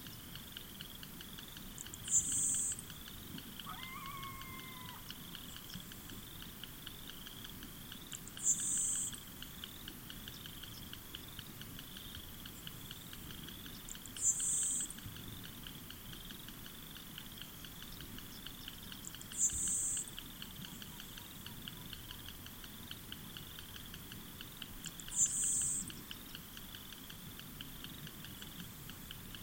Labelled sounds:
Yellow Rail (Coturnicops noveboracensis)
- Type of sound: clicking